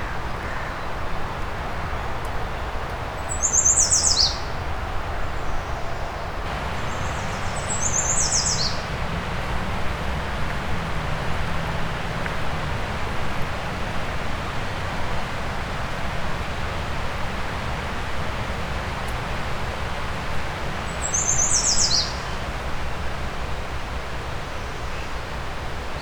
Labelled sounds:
American Yellow Warbler (Setophaga aestiva)
- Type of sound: song